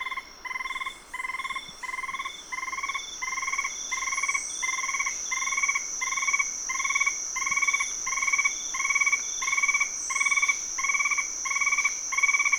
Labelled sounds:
Tatama Tapaculo (Scytalopus alvarezlopezi)
- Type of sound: song